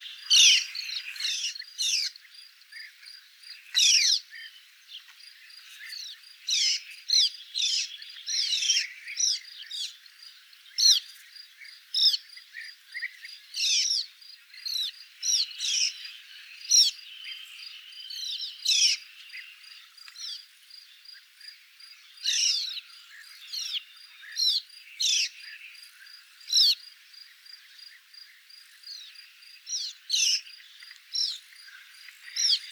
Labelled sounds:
Sand Martin (Riparia riparia)
- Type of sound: call, flight call
- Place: Comuna Lipnița, Județul Constanța, Romania
- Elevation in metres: 10
- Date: 2014-06-21 13:30